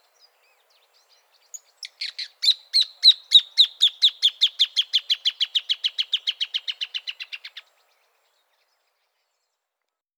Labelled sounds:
Chestnut-backed Thornbird (Phacellodomus dorsalis)
- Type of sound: song
- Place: Utco District (near Celendín), Celendín Province, Cajamarca, Peru
- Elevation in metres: 2000
- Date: 2023-12-03 16:00